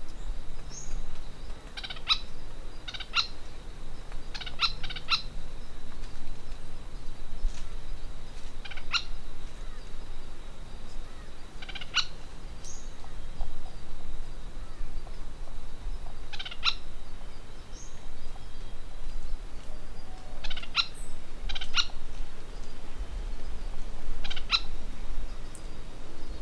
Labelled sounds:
Rufous-capped Spinetail (Synallaxis ruficapilla)
- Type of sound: song